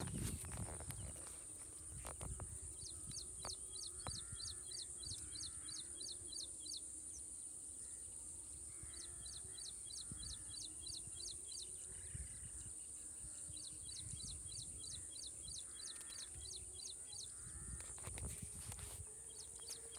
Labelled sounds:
Ashy Prinia (Prinia socialis)
- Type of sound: call
- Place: Chennithala, Alappuzha, Kerala, India
- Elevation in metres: 0
- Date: 2016-02-21 09:30
- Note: Habitat- Wetland (Paddyfield)